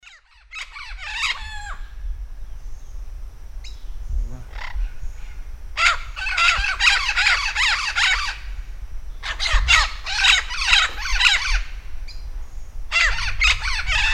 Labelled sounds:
Vinaceous-breasted Amazon (Amazona vinacea)
- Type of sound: song
- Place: Campos do Jordão, near State Park, SP, Brazil
- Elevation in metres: 1550
- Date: 2009-12-03